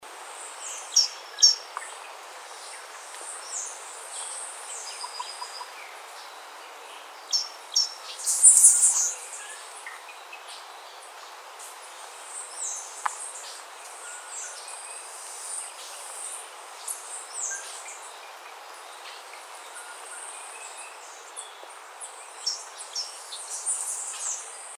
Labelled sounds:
Black-faced Grassquit (Melanospiza bicolor)
- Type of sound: song
- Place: Casa Cubuy, El Yunque NP, Puerto Rico
- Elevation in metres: 400
- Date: 2009-04-04 07:05
- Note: Song from male. Usually giving sizzle upon alighting on perch